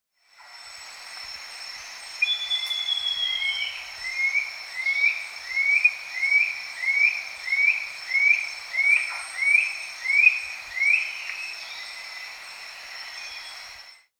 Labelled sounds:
Grey Antwren (Myrmotherula menetriesii)
- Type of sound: song
- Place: Reserva Natural Palmarí, Río Javarí, Amazonas, Brazil
- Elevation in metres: 50
- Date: 2010-08-05 6:30